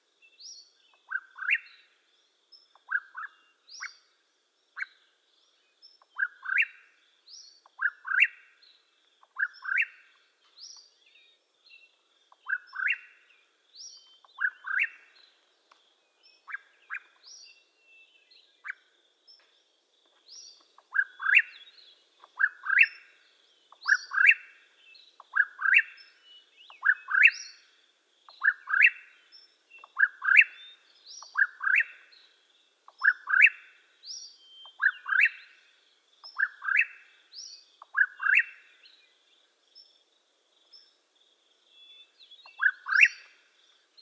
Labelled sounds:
Mexican Whip-poor-will (Antrostomus arizonae)